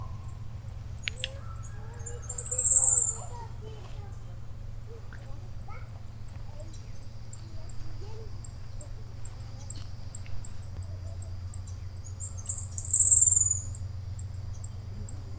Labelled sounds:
Common Bush Tanager (Chlorospingus flavopectus)
- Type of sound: call
- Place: Xalapa Enríquez, Xalapa, Veracruz, Mexico
- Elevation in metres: 1400
- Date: 2019-04-17 09:30